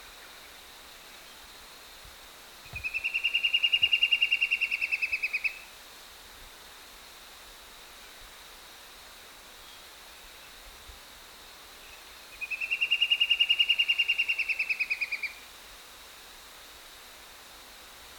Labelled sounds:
Western Fire-eye (Pyriglena maura)
- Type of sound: call, song
- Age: adult
- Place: Vallegrande (near Las Juntas), Vallegrande, Departamento de Santa Cruz, Bolivia
- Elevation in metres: 550
- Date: 2022-06-05 09:30